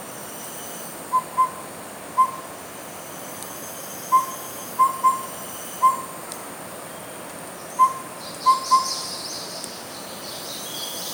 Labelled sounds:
Collared Owlet (Taenioptynx brodiei)
- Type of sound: song
- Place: Taiwan, Hualien County, Taiwan Province
- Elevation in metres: 460
- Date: 2022-03-30 06:00